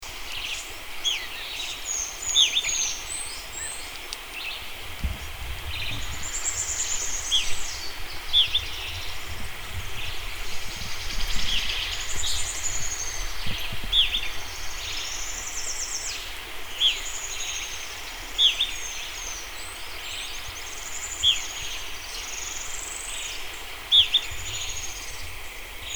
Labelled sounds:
Euler's Flycatcher (Lathrotriccus euleri)
- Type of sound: song
- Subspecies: euleri
- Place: Forestal Belga (Cruce Caballero), San Pedro, Misiones, Argentina
- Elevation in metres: 420
- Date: 2019-10-11 10:00
- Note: BLL514-18 "AVES ARGENTINAS/AOP Inventario Fauna"